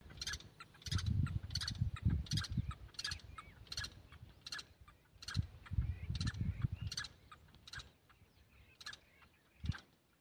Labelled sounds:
Usambiro Barbet (Trachyphonus usambiro)
- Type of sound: duet, song
- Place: Seronera, Serengeti, Mara Region, Tanzania
- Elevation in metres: 1500
- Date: 2022-12-08 11:44